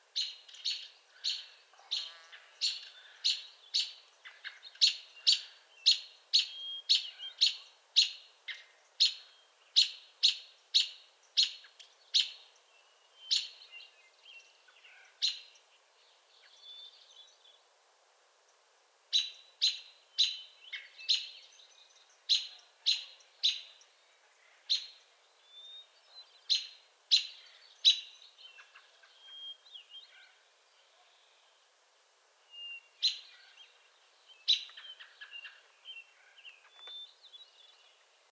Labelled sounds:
American Robin (Turdus migratorius)
- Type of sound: call